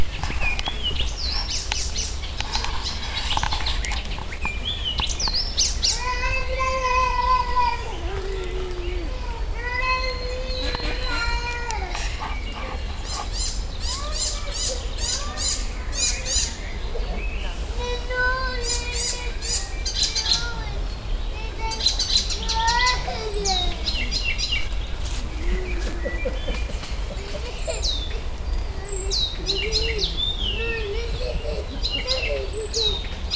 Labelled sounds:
Icterine Warbler (Hippolais icterina)
- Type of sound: song
- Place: Palangos miesto savivaldybė (near Palanga), Palangos miesto savivaldybė, Klaipėda County, Lithuania
- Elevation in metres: 10
- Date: 2014-06-06 12:47
- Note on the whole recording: In medium level to canopy, woodland, some conifers mixed with many other tress such as birch, oak, ash?, etc